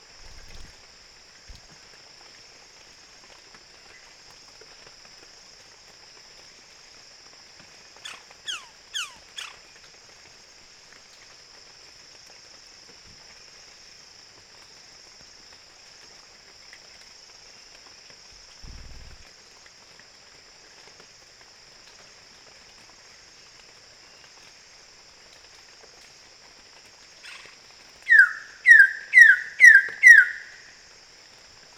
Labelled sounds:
Wilson's Bird-of-paradise (Diphyllodes respublica)
- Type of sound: song